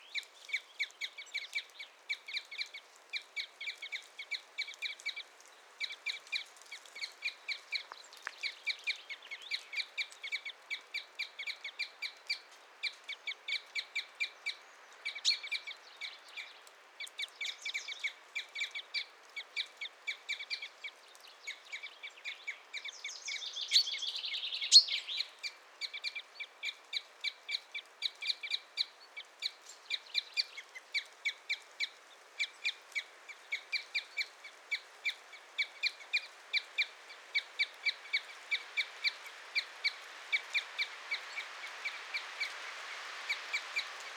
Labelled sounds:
Red Crossbill (Loxia curvirostra)
- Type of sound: alarm call, call
- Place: Grande-Rivière Château, Jura, Bourgogne-Franche-Comté, France
- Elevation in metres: 1100
- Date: 2021-04-14 06:30